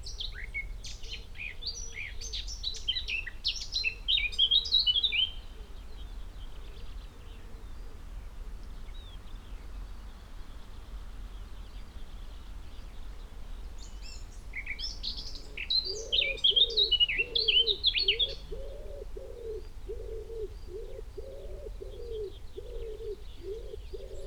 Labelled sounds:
Eurasian Blackcap (Sylvia atricapilla)
- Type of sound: song